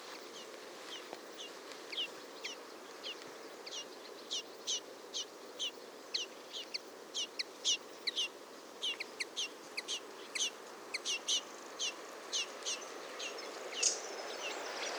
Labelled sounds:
Common Linnet (Linaria cannabina)
- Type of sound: call, flight call
- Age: juvenile
- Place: Ouessant, Finistère, Bretagne, France
- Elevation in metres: 30
- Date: 2020-08-18 08:00